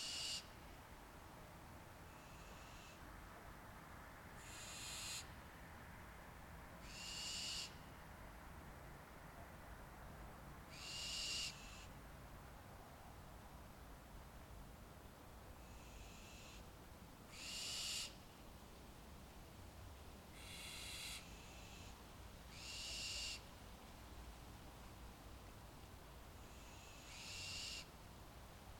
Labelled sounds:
Western Barn Owl (Tyto alba)
- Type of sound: begging call